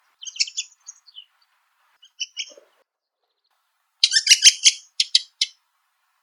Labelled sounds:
Ring Ouzel (Turdus torquatus)
- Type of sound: call
- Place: Gmina Krynica-Zdrój (near Krynica-Zdrój), nowosądecki, Małopolskie, Poland
- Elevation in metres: 750
- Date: 2021-04-02 10:30